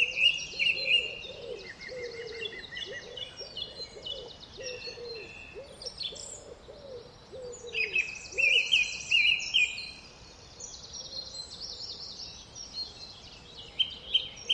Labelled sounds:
Song Thrush (Turdus philomelos)
- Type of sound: song